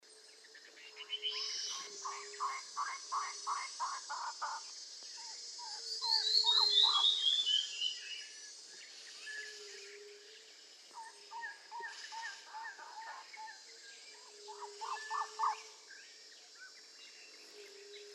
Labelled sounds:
Elegant Trogon (Trogon elegans)
- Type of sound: song
- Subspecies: canescens
- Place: Arroyo La Aduana, Álamos, Sonora, Mexico
- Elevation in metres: 600
- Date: 2018-07-23 07:13
- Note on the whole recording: family group of at least three, immature seen and doing some of the vocalizing